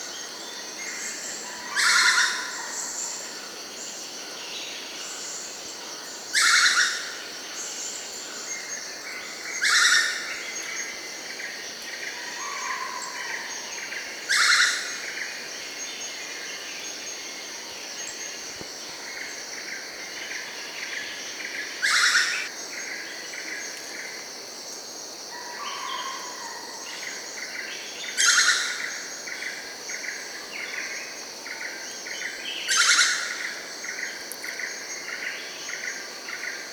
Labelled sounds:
Great Slaty Woodpecker (Mulleripicus pulverulentus)
- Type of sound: call
- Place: Cát Tiên National Park, Vietnam
- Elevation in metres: 130
- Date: 2018-03-22 07:30
- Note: One high up in trees, moving from one tree to another, inside primary forest